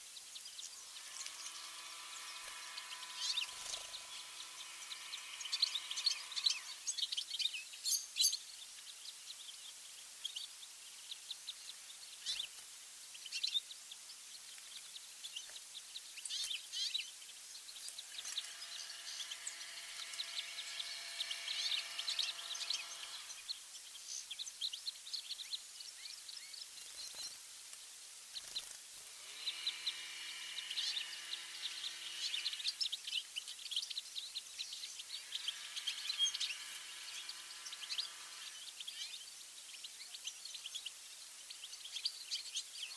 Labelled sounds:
European Goldfinch (Carduelis carduelis)